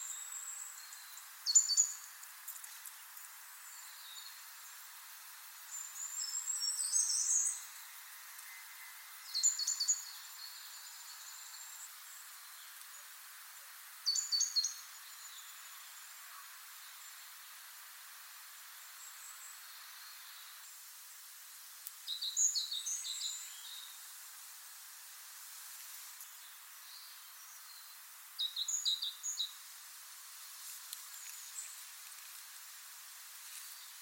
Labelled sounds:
Great Tit (Parus major)
- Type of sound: song